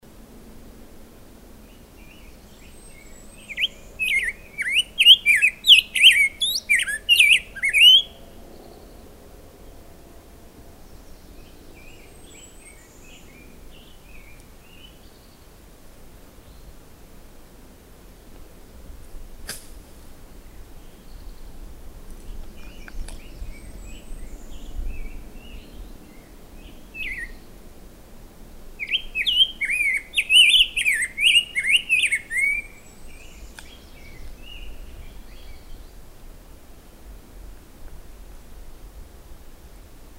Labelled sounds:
Rose-breasted Grosbeak (Pheucticus ludovicianus)
- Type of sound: song
- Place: Cherohala Skyway, Huckleberry Knob, Nantahala National Forest, North Carolina, United States
- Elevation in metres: 1650
- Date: 2011-05-29
- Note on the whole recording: Sitting above me on a dead snag counter singing to another bird about 300m away, even up here you can still here the motorcycles